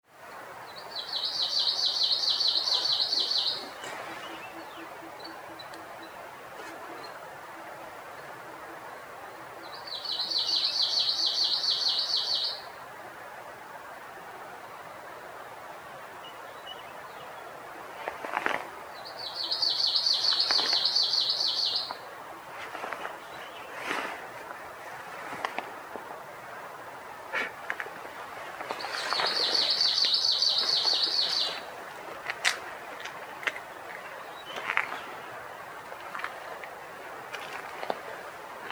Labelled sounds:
Kamchatka Leaf Warbler (Phylloscopus examinandus)
- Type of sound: song
- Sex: male
- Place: Yelizovsky District, Kamchatka Krai, Russian Federation
- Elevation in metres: 260
- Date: 2019-06-27 06:30